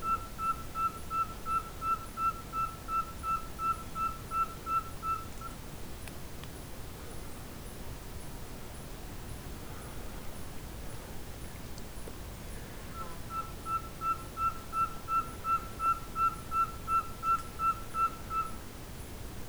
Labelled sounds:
Andean Pygmy Owl (Glaucidium jardinii)
- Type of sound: song